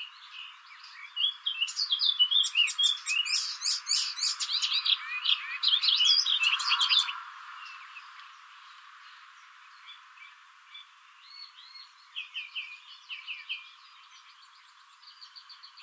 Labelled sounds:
Icterine Warbler (Hippolais icterina)
- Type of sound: song